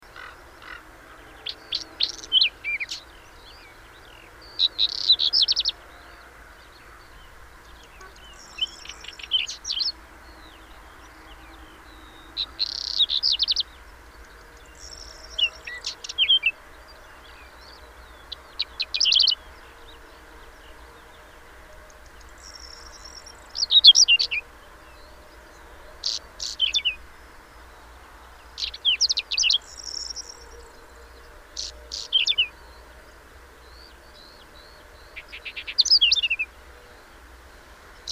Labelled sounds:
Whinchat (Saxicola rubetra)
- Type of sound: song
- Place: Wola Osińska, Poland
- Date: 2012-05-11 06:30
- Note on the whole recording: song of male - one with most mimicry I heard this year